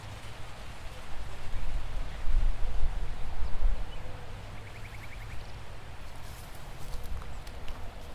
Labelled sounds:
Common Nightingale (Luscinia megarhynchos)
- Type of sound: song
- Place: Baix Camp (near Cambrils), Tarragona, Catalunya, Spain
- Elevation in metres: 0
- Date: 2020-06-08 09:00